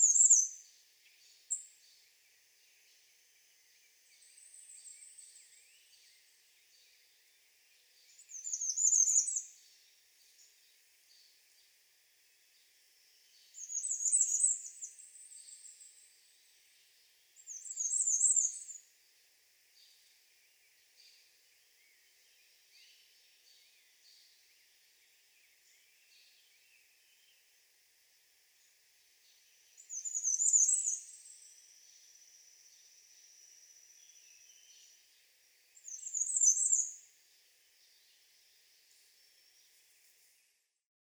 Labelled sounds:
Bay-breasted Warbler (Setophaga castanea)
- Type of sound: song